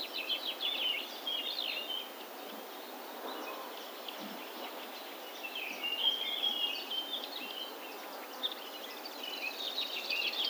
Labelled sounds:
Marsh Warbler (Acrocephalus palustris)